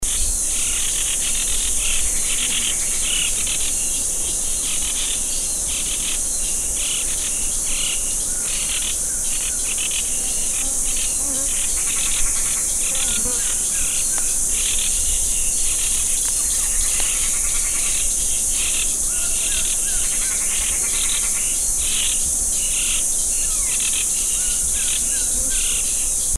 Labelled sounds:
Blue Vanga (Cyanolanius madagascarinus)
- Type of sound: call
- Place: Ankarafantsika National Park, Mahajanga Province, Madagascar
- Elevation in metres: 180
- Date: 2013-12-04 10:00